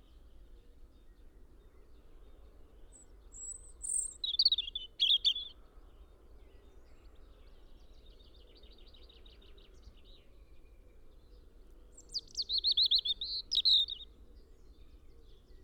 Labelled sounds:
European Robin (Erithacus rubecula)
- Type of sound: song